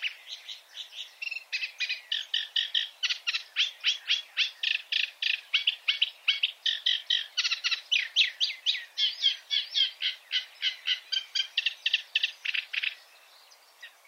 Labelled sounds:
Eurasian Reed Warbler (Acrocephalus scirpaceus)
- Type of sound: song